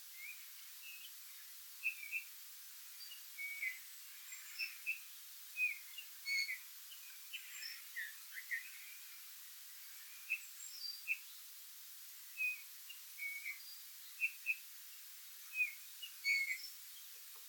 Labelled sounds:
Eurasian Bullfinch (Pyrrhula pyrrhula)
- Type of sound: call, subsong, interacting calls
- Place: Dinant, Namur, Wallonie, Belgium
- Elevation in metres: 190
- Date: 2018-03-10 13:10